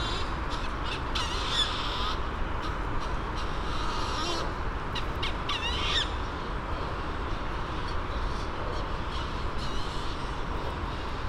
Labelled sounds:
Bonin Petrel (Pterodroma hypoleuca)